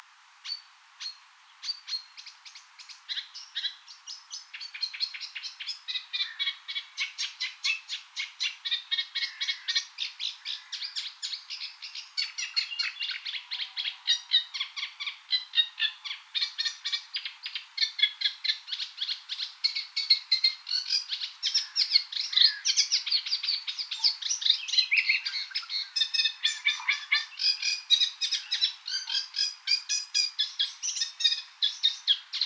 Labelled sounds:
Eurasian Reed Warbler (Acrocephalus scirpaceus)
- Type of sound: song
- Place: Berlin, Berlin, Germany
- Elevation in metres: 40
- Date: 2017-06-18 08:00
- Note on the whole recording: mimicry of Common Chaffinch call at 0:00